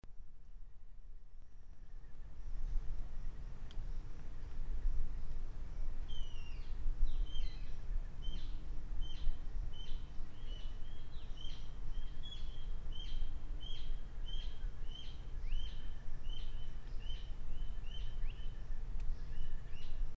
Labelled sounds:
Rufous-tailed Jacamar (Galbula ruficauda)
- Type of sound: song
- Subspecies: brevirostris
- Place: Finca Ramírez, vereda Ayacucho, San Cayetano, Norte de Santander, Colombia
- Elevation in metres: 550
- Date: 2009-12-20 05:30
- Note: BSA 766